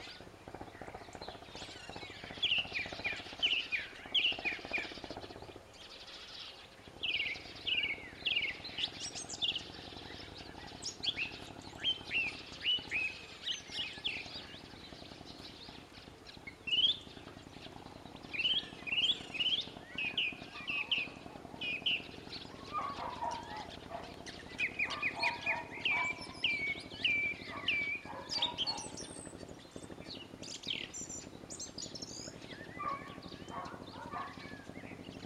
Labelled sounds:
Song Thrush (Turdus philomelos)
- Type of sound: song